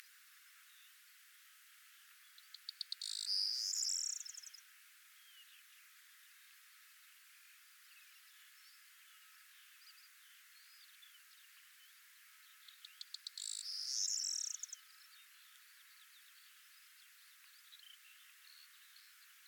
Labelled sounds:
Corn Bunting (Emberiza calandra)
- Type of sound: song
- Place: Uzein, Pyrénées-Atlantiques, Aquitaine, France
- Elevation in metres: 180
- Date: 2021-05-07 11:30